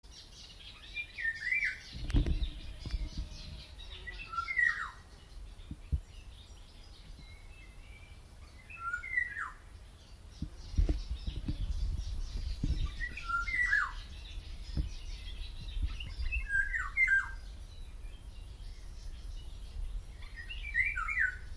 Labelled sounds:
Eurasian Golden Oriole (Oriolus oriolus)
- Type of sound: song
- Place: Eğirdir, Eğirdir, Isparta, Turkey
- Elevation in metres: 900
- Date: 2018-05-19 11:30